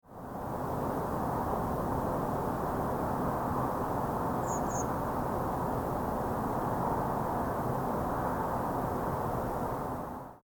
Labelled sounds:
Common Blackbird (Turdus merula)
- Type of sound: nocturnal flight call
- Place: Pihlajamäki, Helsinki, Uusimaa, Finland
- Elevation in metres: 40
- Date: 2019-10-28 05:36
- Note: The bird went so close, therefore the metallic sound